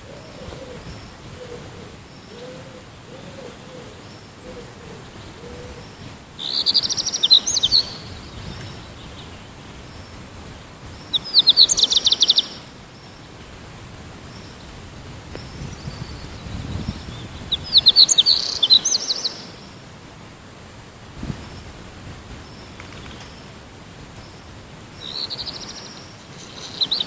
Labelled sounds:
Common Redstart (Phoenicurus phoenicurus)
- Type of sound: song